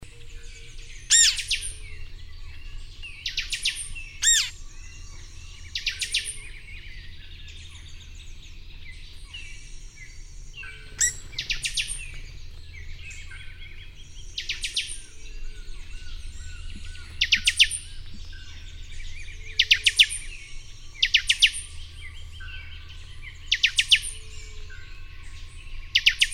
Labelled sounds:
Buffy-fronted Seedeater (Sporophila frontalis)
- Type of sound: song
- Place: Intervales State Park. Carmo road, Brazil
- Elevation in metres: 900
- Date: 2003-10-08 05:51